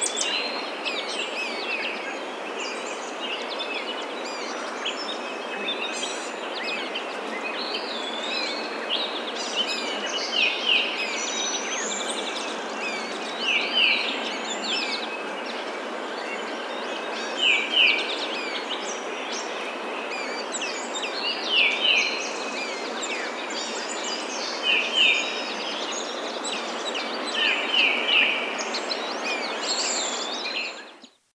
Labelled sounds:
Blue-grey Gnatcatcher (Polioptila caerulea)